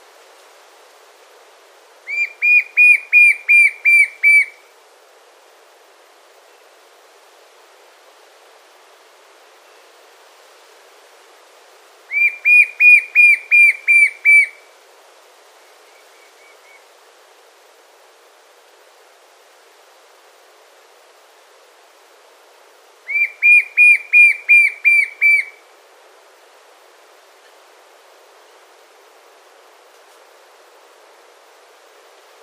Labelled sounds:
White-shouldered Fire-eye (Pyriglena leucoptera)
- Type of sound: song
- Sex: male
- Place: Parque do Zizo, Sao Paulo State, Brazil
- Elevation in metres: 700
- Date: 2016-09-07 15:00